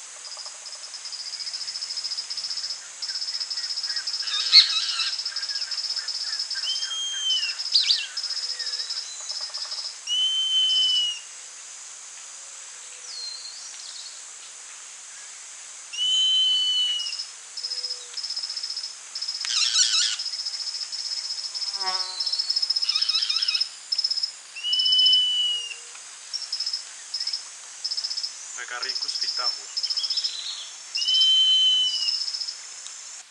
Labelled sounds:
Boat-billed Flycatcher (Megarynchus pitangua)
- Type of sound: song